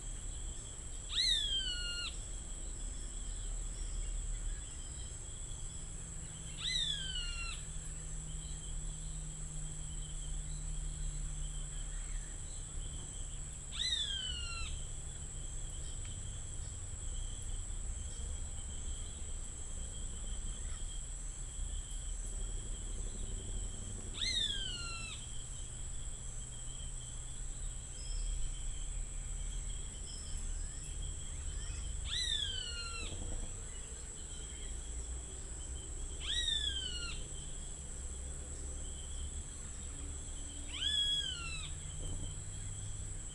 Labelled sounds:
Roadside Hawk (Rupornis magnirostris)
- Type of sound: song
- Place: Metetí, Darién, Panama
- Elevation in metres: 50
- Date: 2017-05-25 06:42
- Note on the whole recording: The regular song of this species. Same bird as recorded in XC372463 (which had three types of songs)